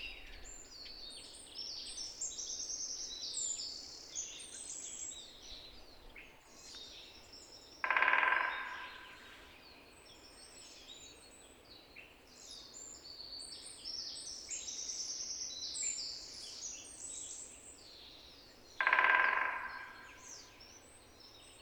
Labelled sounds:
Great Spotted Woodpecker (Dendrocopos major)
- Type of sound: drumming